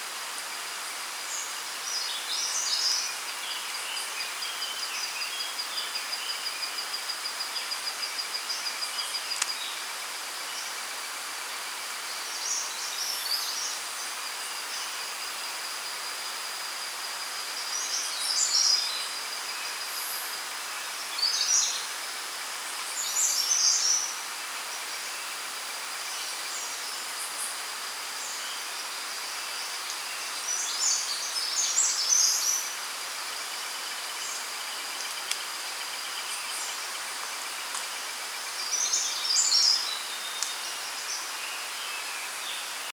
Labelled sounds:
Island Leaf Warbler (Phylloscopus poliocephalus)
- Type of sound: song